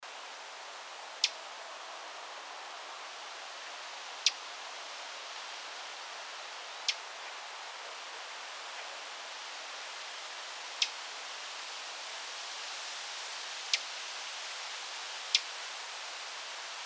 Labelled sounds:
Red Fox Sparrow (Passerella iliaca)
- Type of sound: call
- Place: Elsen's Hill, DuPage County, Illinois, United States
- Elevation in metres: 240
- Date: 2016-10-21 09:20